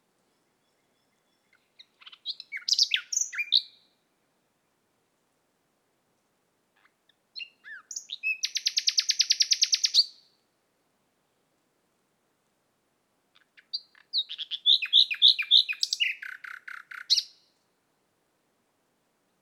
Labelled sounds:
Common Nightingale (Luscinia megarhynchos)
- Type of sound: song